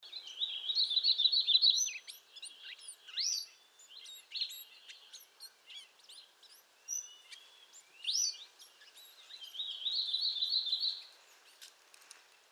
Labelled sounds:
Painted Whitestart (Myioborus pictus)
- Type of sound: song
- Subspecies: pictus
- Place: Mesa El Campanero, Yécora, Sonora, Mexico
- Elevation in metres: 2000
- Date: 2018-05-16 06:03
- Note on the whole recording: individual no 1 today, 2nd recording of it (the 1st is XC448189); variable quality as it came and went